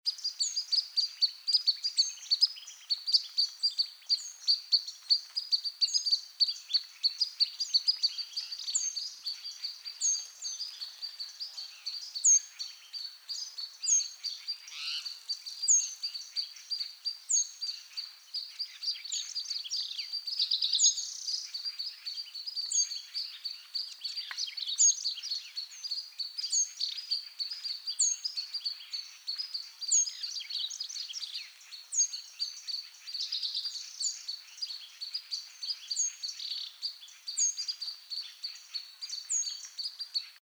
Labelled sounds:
Brown Creeper (Certhia americana)
- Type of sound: call
- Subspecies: albescens
- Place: Crest Trail, Chiricahua Mountains, United States
- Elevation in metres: 2800
- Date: 2013-07-07 10:12